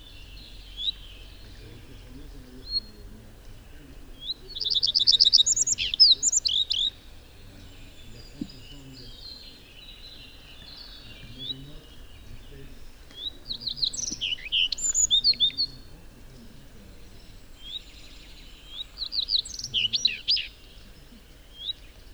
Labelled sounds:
Common Redstart (Phoenicurus phoenicurus)
- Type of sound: song